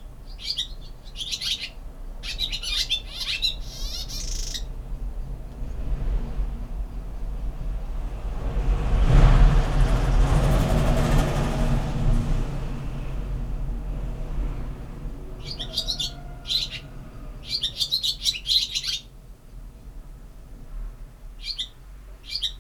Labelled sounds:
Barn Swallow (Hirundo rustica)
- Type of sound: call